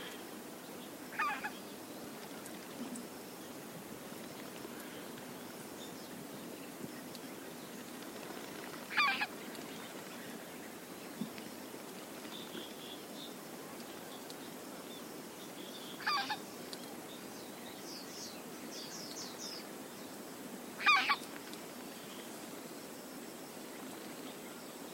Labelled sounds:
Greater White-fronted Goose (Anser albifrons)
- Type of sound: call
- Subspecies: frontalis
- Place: Mai Po Nature Reserve, New Territories, Hong Kong, China
- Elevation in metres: 10
- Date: 2016-10-20 14:00